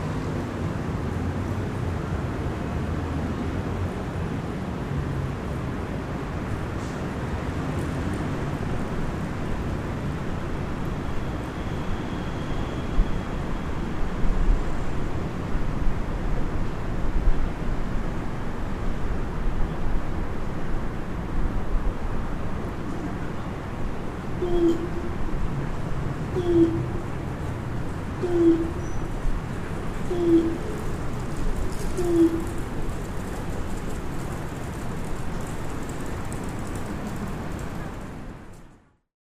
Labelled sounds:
Malayan Night Heron (Gorsachius melanolophus)
- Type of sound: song